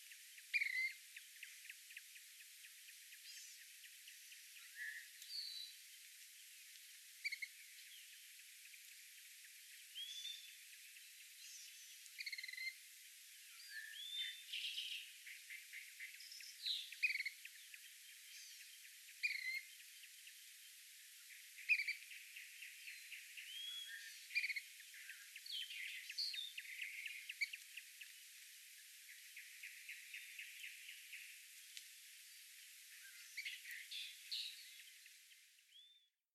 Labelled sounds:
Tumbes Tyrant (Tumbezia salvini)
- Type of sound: call
- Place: Zapotillo (near relleno sanitario), Loja, Ecuador
- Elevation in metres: 300
- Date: 2015-01-20 10:00